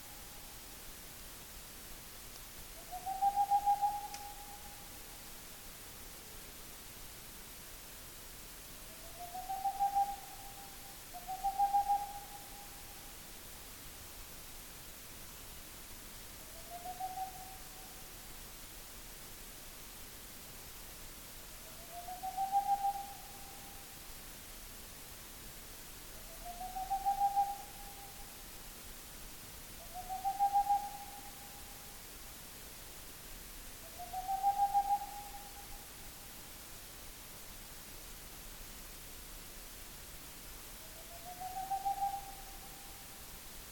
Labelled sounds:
Boreal Owl (Aegolius funereus)
- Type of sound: song